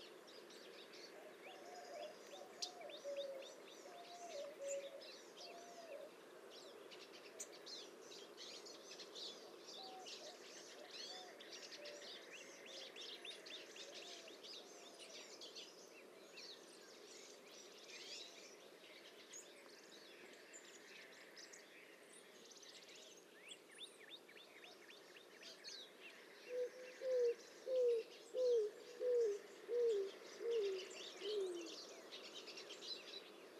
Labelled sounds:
Greater Roadrunner (Geococcyx californianus)
- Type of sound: song